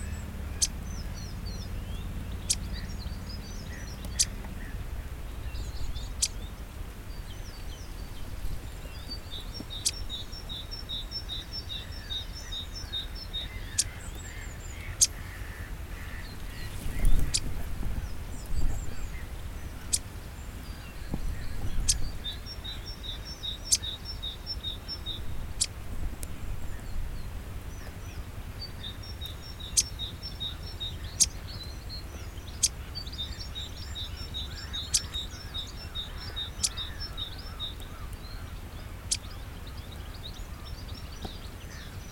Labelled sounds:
Cetti's Warbler (Cettia cetti)
- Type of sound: call